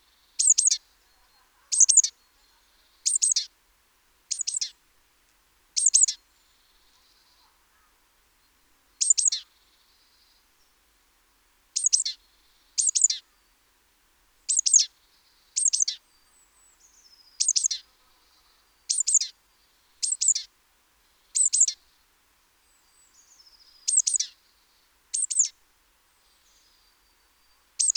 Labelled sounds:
Great Tit (Parus major)
- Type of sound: song